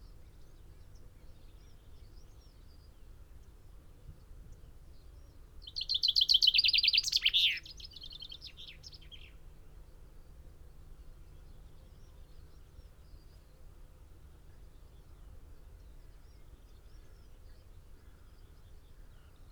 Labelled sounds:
Common Chaffinch (Fringilla coelebs)